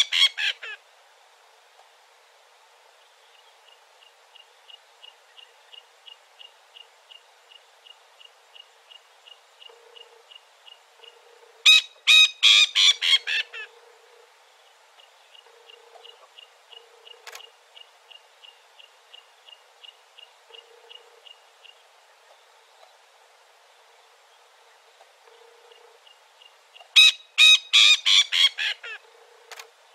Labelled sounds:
Coqui Francolin (Campocolinus coqui)
- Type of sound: song